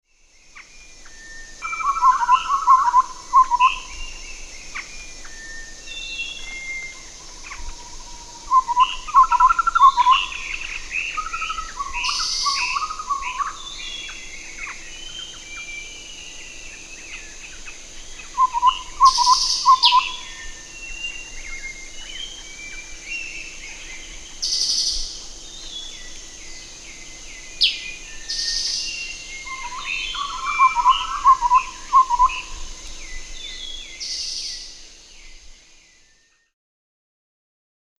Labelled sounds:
Chestnut-rumped Babbler (Stachyris maculata)
- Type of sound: song
- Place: Danum Valley, Sabah, Borneo, Malaysia
- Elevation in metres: 300